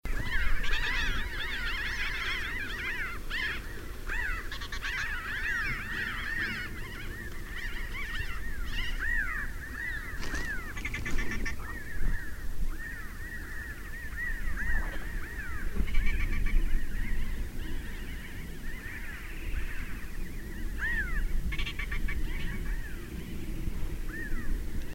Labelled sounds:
Pinyon Jay (Gymnorhinus cyanocephalus)
- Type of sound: call
- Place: Mono Mills, Inyo National Forest, Mono County, California, United States
- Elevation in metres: 2300
- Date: 2015-01-25 12:30
- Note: Flock of about 300 foraging in Jeffery Pine forest. Another less common call that I don't think I've previously heard online. No editing